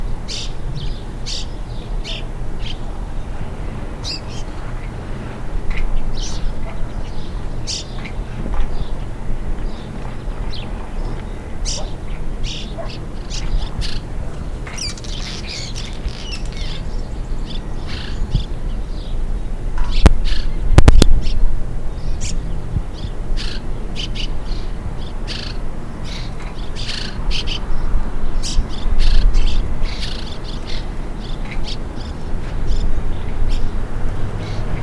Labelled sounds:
American Cliff Swallow (Petrochelidon pyrrhonota)
- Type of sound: call
- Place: Michigan, Macomb County, United States
- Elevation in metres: 250
- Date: 2008-07-04
- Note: At suburban nesting colony. Partial song at 18s